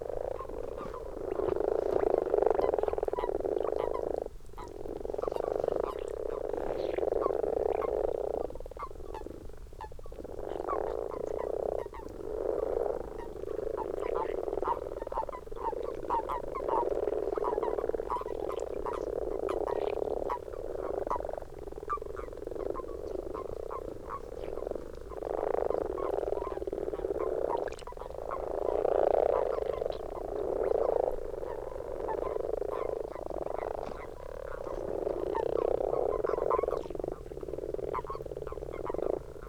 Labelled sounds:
Common Frog (Rana temporaria)
- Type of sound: advertisement call